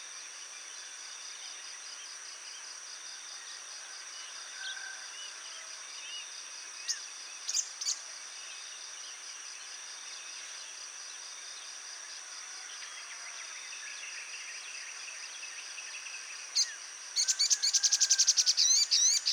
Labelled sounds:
Olive-backed Sunbird (Cinnyris jugularis)
- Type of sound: song